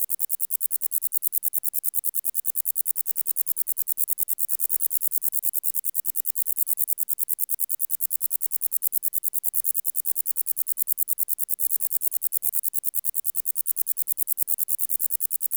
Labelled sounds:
Croatian Meadow Bush-cricket (Bicolorana kraussi)
- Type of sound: calling song